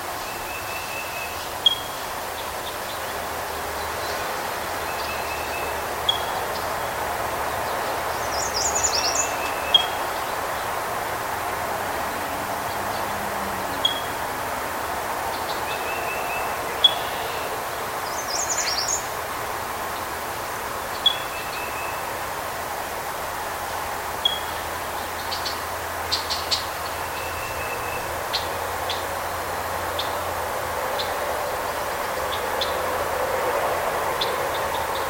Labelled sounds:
Red-winged Blackbird (Agelaius phoeniceus)
- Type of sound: call
- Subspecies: phoeniceus
- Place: Yard, Croton, New York, United States
- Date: 2015-05-02 10:40
- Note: Short, clear call somewhat reminiscent of Purple Finch. Gave more diagnostic "chuck" calls as it flew off at end